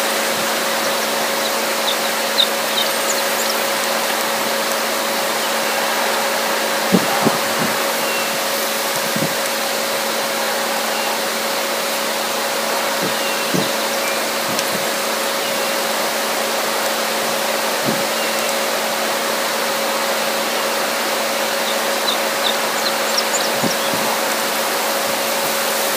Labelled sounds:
Song Sparrow (Melospiza melodia)
- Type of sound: song
- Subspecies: melodia
- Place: Pointe-de-L'Église, Clare, Nova Scotia, Canada
- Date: 2015-06-29 18:50
- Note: Very heavy wind